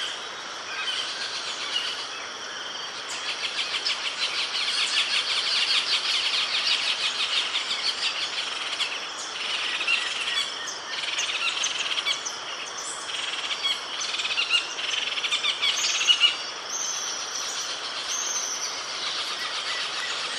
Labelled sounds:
Yellow-tufted Woodpecker (Melanerpes cruentatus)
- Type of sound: song